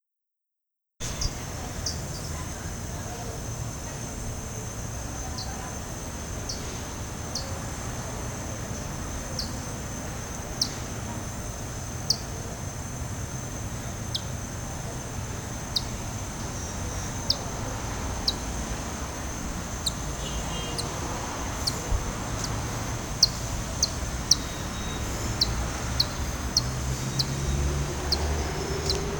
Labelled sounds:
Rufous-collared Sparrow (Zonotrichia capensis)
- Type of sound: call
- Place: Carrera 22, calle 58, Manizales, Manizales, Caldas, Colombia
- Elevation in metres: 2100
- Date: 2023-10-21 08:00
- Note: Individuo en en suelo, cerca de un jardín